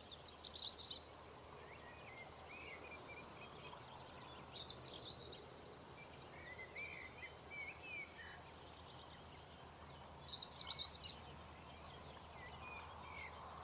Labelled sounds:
European Stonechat (Saxicola rubicola)
- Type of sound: song